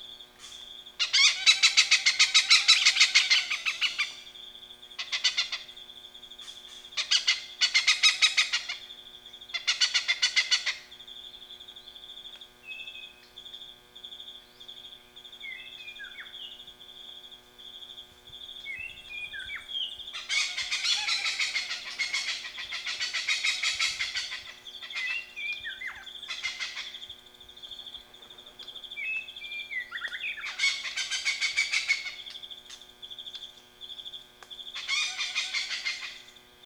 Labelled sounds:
Oriental Pied Hornbill (Anthracoceros albirostris)